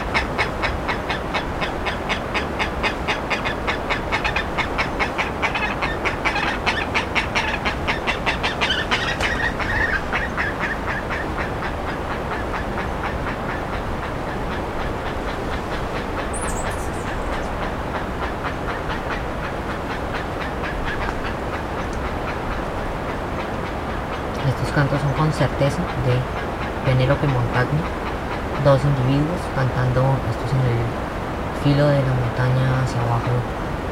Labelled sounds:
Andean Guan (Penelope montagnii)
- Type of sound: call